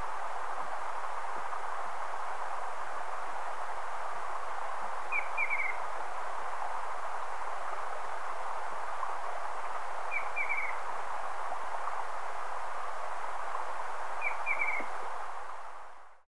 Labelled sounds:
Equatorial Antpitta (Grallaria saturata)
- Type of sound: song